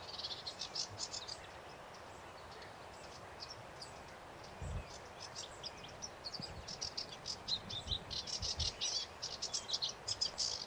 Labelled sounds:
Sedge Warbler (Acrocephalus schoenobaenus)
- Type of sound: song